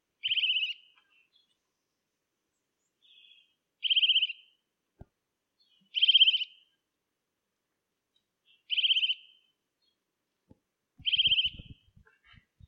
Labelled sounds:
Chestnut-bellied Nuthatch (Sitta cinnamoventris)
- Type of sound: song
- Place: Mae Ping, Thailand
- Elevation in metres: 440
- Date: 2015-02-25 09:30